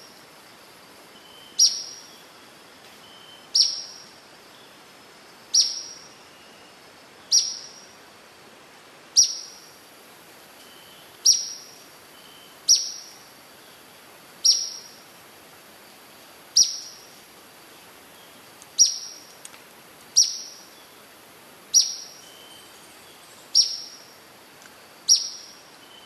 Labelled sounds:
Ornate Flycatcher (Myiotriccus ornatus)
- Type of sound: call